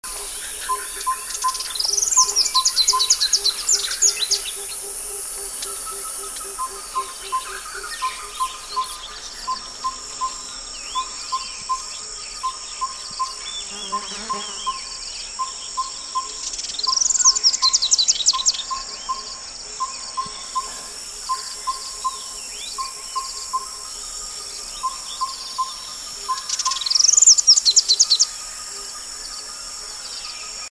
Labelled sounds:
Olive-bellied Sunbird (Cinnyris chloropygius)
- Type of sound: song
- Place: Mabira Forest, Uganda
- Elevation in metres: 1285
- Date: 2015-09-05 09:21